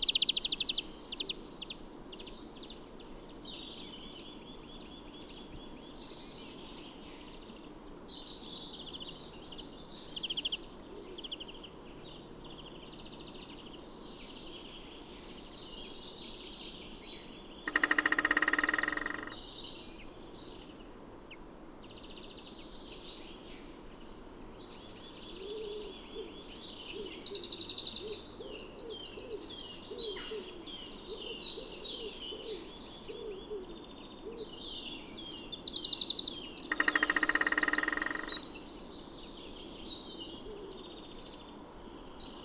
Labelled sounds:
White-backed Woodpecker (Dendrocopos leucotos)
- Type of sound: drumming